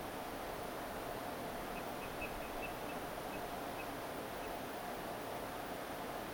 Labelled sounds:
Water Rail (Rallus aquaticus)
- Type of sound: NFC, Nocturnal Flight Call, flight call
- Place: Rochefort, Charente-Maritime, Nouvelle-Aquitaine, France
- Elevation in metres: 0
- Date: 2019-05-03 00:30
- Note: NFC, Nocturnal migration